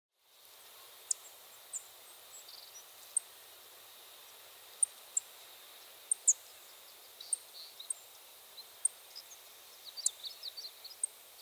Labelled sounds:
Savannah Sparrow (Passerculus sandwichensis)
- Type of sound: call, song
- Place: Tijuana Slough NWR, trail from south end of 5th street, Imperial Beach, California, United States
- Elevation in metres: 0
- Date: 2012-03-23 16:30
- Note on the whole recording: presumed beldingi, not seen, at 2:14 an American Kestrel flew over and I heard the twitter calls, in estuary